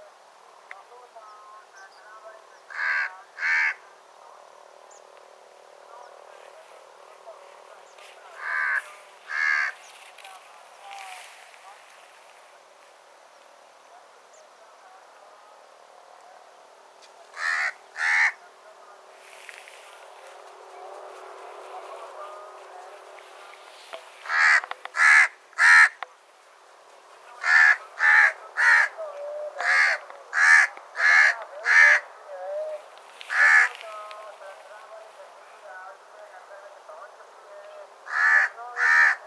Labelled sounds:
House Crow (Corvus splendens)
- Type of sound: call